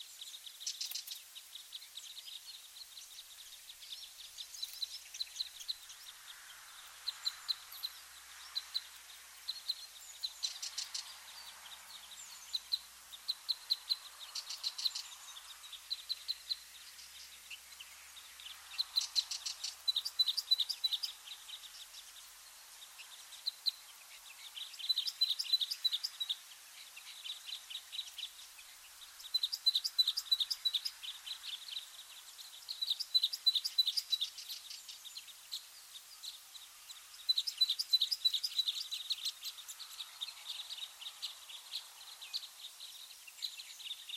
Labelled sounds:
Red Crossbill (Loxia curvirostra)